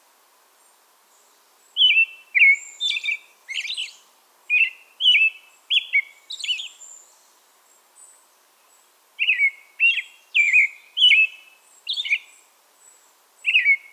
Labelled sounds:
American Robin (Turdus migratorius)